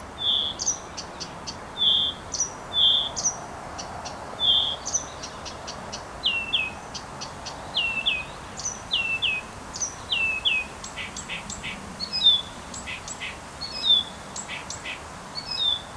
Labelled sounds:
Blyth's Reed Warbler (Acrocephalus dumetorum)
- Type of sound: song